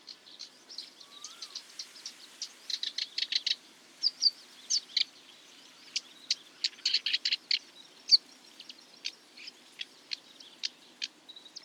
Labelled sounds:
Black-browed Reed Warbler (Acrocephalus bistrigiceps)
- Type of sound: subsong